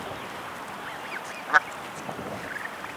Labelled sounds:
Barnacle Goose (Branta leucopsis)
- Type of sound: alarm call
- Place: Jökulsárlón, Iceland
- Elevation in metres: 0
- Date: 2018-08-08 06:00